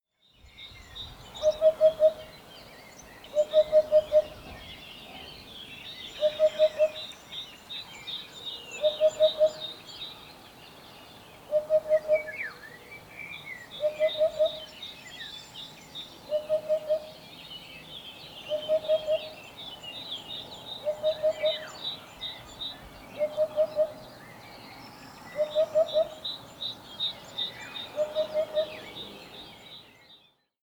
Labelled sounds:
Eurasian Hoopoe (Upupa epops)
- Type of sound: song
- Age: adult
- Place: San Marco dei Cavoti, Provincia di Benevento, Campania, Italy
- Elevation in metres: 700
- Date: 2021-05-12 09:00